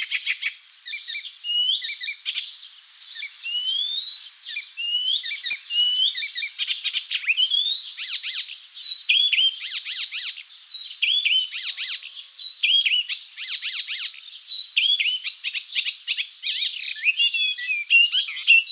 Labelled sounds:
Icterine Warbler (Hippolais icterina)